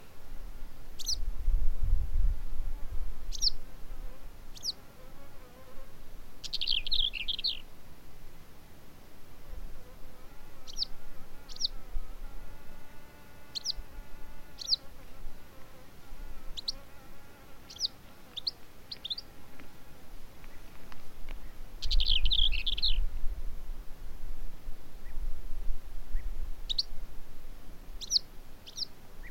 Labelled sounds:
Western Black-eared Wheatear (Oenanthe hispanica)
- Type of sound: song
- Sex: male
- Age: adult
- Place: Priorat (near La Figuera), Tarragona, Catalunya, Spain
- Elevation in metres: 460
- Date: 2020-05-03 11:00